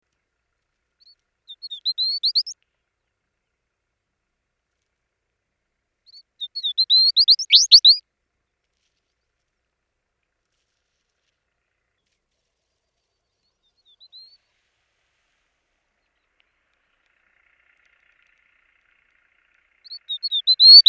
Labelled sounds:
Smith's Longspur (Calcarius pictus)
- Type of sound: song
- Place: Surfbird Mountain, Dempster Highway KM 98, Yukon, Canada
- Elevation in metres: 1200
- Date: 2014-06-05 23:00
- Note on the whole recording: natural vocalization; songs from a male bird perched on the ground in fairly dry, somewhat shrubby alpine tundra. While singing this bird was in close proximity to two other males, and drooping its wings while rapidly fluttering them, with its tail slightly cocked